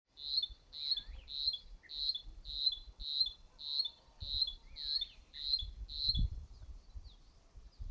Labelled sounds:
Russet Bush Warbler (Locustella mandelli)
- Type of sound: call
- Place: Lava, Darjeeling, West Bengal, India
- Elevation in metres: 2100
- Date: 2016-03-11 06:30